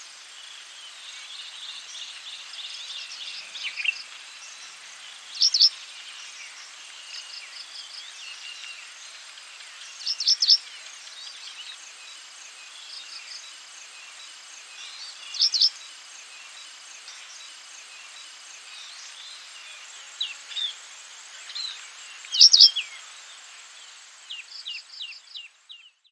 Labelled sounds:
Paddyfield Pipit (Anthus rufulus)